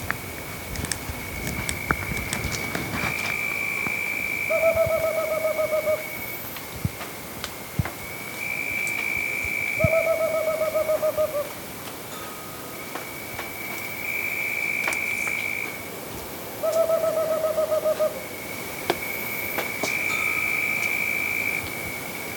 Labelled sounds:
White-throated Screech Owl (Megascops albogularis)
- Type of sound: song
- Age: adult
- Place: ECOAN Lodge, Abra Patricia, San Martin, Peru
- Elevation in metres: 2000
- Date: 2013-08-03 18:00